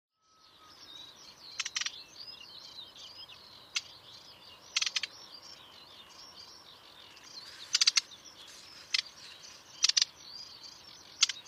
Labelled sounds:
Sedge Warbler (Acrocephalus schoenobaenus)
- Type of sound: call
- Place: Doelpolder, Doel, Oost-Vlaanderen, Belgium
- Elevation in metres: 0
- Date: 2021-06-16 05:30
- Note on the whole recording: Call of a bird carrying food